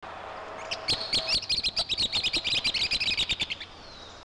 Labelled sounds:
Creamy-crested Spinetail (Cranioleuca albicapilla)
- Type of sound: duet, song
- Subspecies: albigula
- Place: Tambomachay - near Cusco city, Peru
- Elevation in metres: 3725
- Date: 2008-01-24 07:00